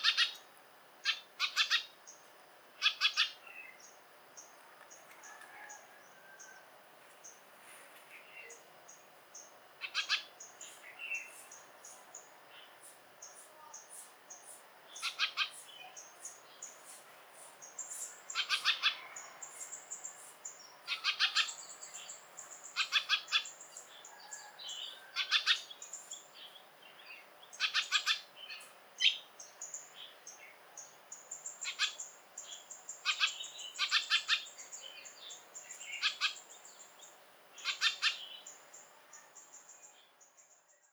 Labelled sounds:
Eurasian Tree Sparrow (Passer montanus)
- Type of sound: call